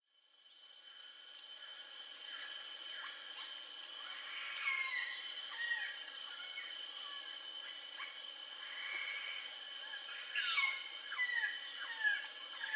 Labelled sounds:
Raffles's Malkoha (Rhinortha chlorophaea)
- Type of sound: call, song
- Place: Panti Bird Sanctuary, Johor, Malaysia
- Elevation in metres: 10
- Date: 2024-04-29 08:30